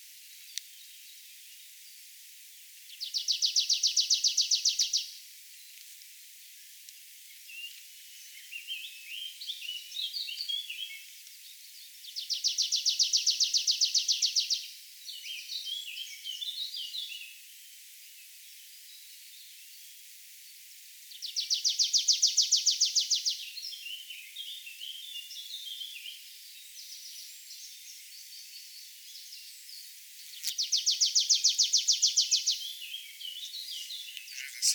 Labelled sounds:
Tree Pipit (Anthus trivialis)